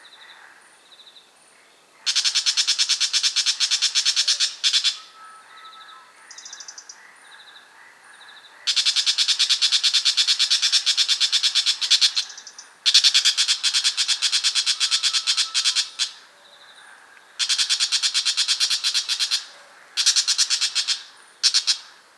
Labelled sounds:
Grey-backed Shrike (Lanius tephronotus)
- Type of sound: call